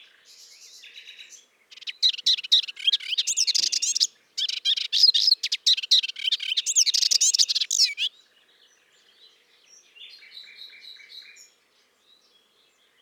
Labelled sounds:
Melodious Warbler (Hippolais polyglotta)
- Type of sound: song